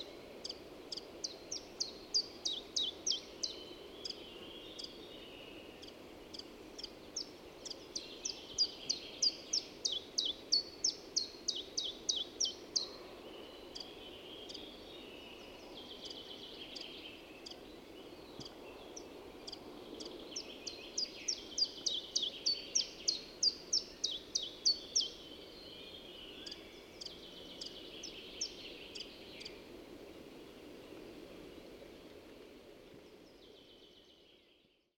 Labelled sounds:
Common Chiffchaff (Phylloscopus collybita)
- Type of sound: song